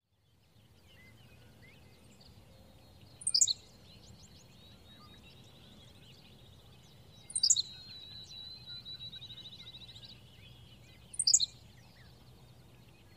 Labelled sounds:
Henslow's Sparrow (Centronyx henslowii)
- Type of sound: song
- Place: Lynnville-Squaw Creek Mine complex, Warrick County, Indiana, United States
- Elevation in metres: 150
- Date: 2019-04-23 06:30